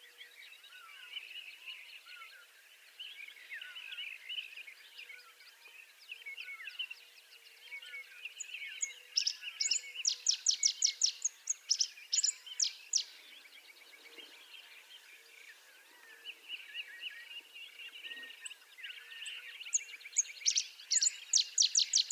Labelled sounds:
Botteri's Sparrow (Peucaea botterii)
- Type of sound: dawn song